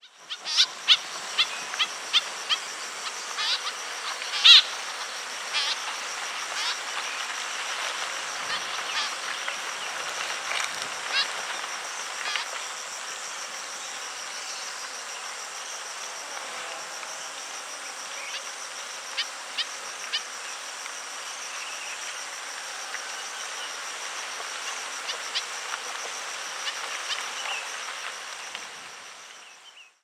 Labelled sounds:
Ashy Woodswallow (Artamus fuscus)
- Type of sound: flight call, song
- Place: Huay Laeng Royal Project, Wiang Kaen District, Chiang Rai, Thailand
- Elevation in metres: 950
- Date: 2023-05-21 08:14
- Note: Same six birds as XC802715